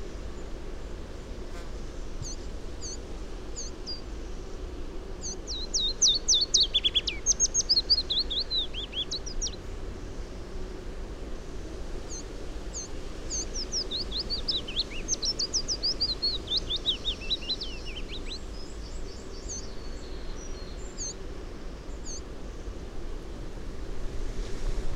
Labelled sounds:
Willow Warbler (Phylloscopus trochilus)